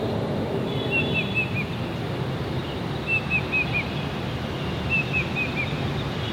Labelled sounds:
Banded Bay Cuckoo (Cacomantis sonneratii)
- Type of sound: flight call, song
- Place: Bogor Botanical Gardens, Bogor, West Java, Indonesia
- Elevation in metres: 280
- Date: 2015-03-11 07:30